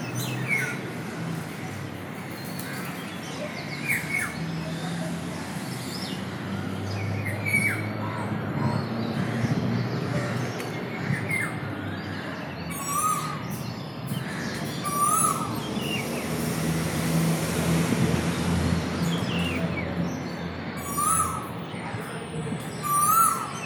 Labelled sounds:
Indian Golden Oriole (Oriolus kundoo)
- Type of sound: subsong